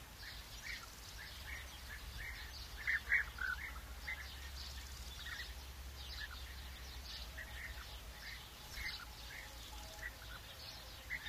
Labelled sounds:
European Bee-eater (Merops apiaster)